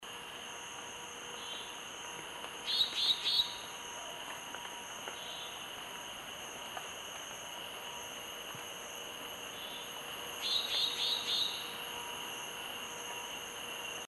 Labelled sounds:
Palau Flycatcher (Myiagra erythrops)
- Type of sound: call
- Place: Ngarmeduu Bay Conservation Area, Koror, Palau
- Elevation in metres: 10
- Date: 2002-02-03 07:30